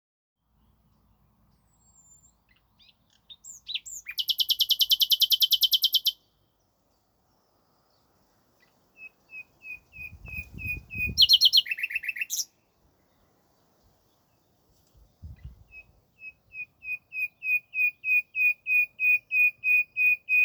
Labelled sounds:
Common Nightingale (Luscinia megarhynchos)
- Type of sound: song
- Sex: male
- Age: adult
- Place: Arrondissement de Toulouse (near Bretx), Haute-Garonne, Occitanie, France
- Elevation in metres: 180
- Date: 2022-04-30 11:44
- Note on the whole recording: Unchanged recording. The bird was in a tree next to a ditch and a country lane in a farming area. Then at 01:21, it flew a few meters away towards a neighbouring tree. 01:27, sound of an automated agricultural engine used to frighten birds